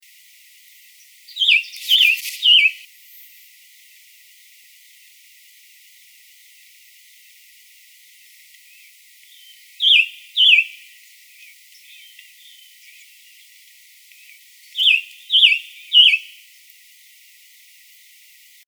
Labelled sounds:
Snowy-cheeked Laughingthrush (Ianthocincla sukatschewi)
- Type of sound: song
- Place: Lianhuashan, Ganan, Gansu, China
- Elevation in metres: 3200
- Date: 2020-09-12 16:51